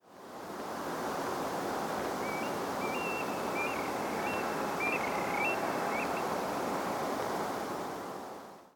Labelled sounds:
Eurasian Stone-curlew (Burhinus oedicnemus)
- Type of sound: nocturnal flight call
- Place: Tarnos, Landes, Nouvelle-Aquitaine, France
- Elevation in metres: 40
- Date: 2022-04-08 04:30